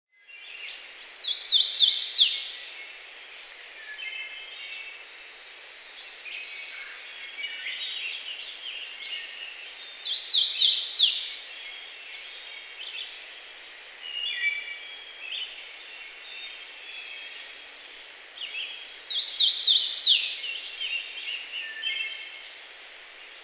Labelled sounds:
Hooded Warbler (Setophaga citrina)
- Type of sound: song
- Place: Lower Moreland (near Bryn Athyn), Montgomery County, Pennsylvania, United States
- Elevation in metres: 50
- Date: 2014-05-25 09:00